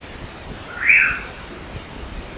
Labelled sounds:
Pauraque (Nyctidromus albicollis)
- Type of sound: song
- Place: RNA El Paujil, Serrania de las Quinchas, Santander, Colombia
- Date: 2008-12-28 05:41
- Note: Recorded with Pentax Optio W30 camera